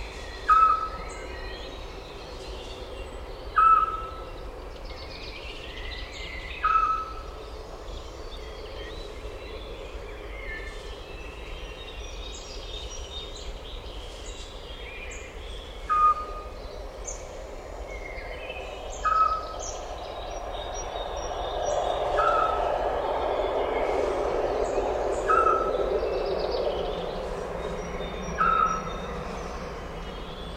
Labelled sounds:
Eurasian Scops Owl (Otus scops)
- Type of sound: song